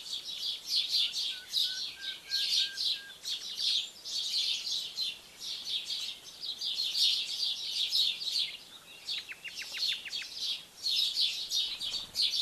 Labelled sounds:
House Sparrow (Passer domesticus)